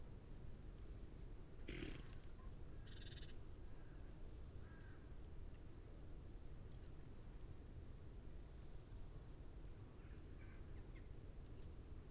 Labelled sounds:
Eurasian Blue Tit (Cyanistes caeruleus)
- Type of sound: call
- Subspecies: obscurus
- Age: adult
- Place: Ryedale District, (near Helperthorpe), North Yorkshire, England, United Kingdom
- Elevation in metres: 80
- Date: 2020-12-27 08:17
- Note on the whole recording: Blue tit call ... dpa 4060s in parabolic to MixPre3 ... not edited ... background noise ... and donkey